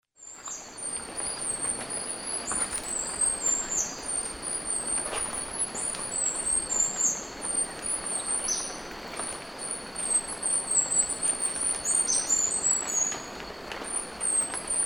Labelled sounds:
Olive Finch (Arremon castaneiceps)
- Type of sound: song
- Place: Napo: Cascada San Rafael ('Coca Falls'), Ecuador
- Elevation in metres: 1250